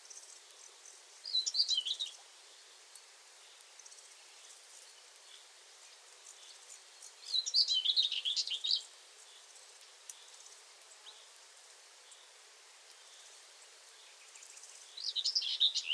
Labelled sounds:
Common Whitethroat (Curruca communis)
- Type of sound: song